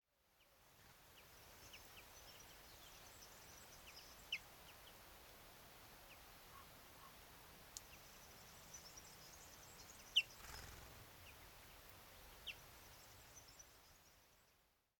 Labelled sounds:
Common Chaffinch (Fringilla coelebs)
- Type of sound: flight call
- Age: adult
- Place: Valle del Guadiato (near Villaviciosa de Córdoba), Córdoba, Andalucía, Spain
- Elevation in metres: 320
- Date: 2023-12-22
- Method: in the hand